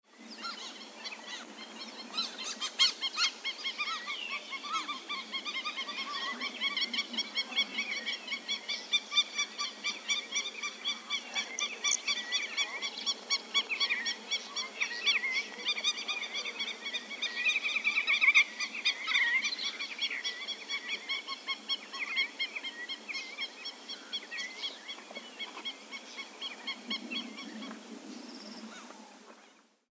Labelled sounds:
African Wattled Lapwing (Vanellus senegallus)
- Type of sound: call
- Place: Lake Mburo National Park, Kiruhura, Western Region, Uganda
- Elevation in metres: 1300
- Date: 2015-02-22 16:52